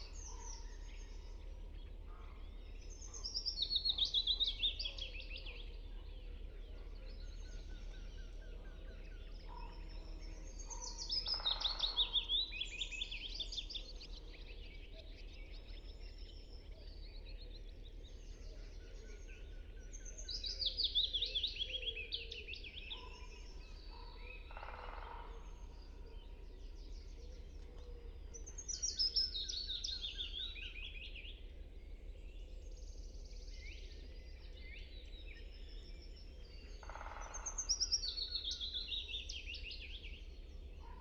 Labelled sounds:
Willow Warbler (Phylloscopus trochilus)
- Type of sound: song